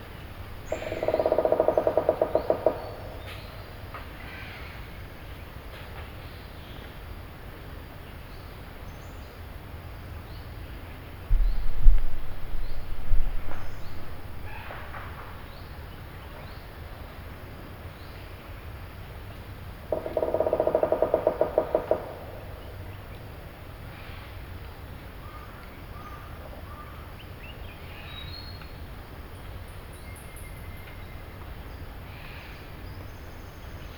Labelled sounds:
Rufous Woodpecker (Micropternus brachyurus)
- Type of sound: drumming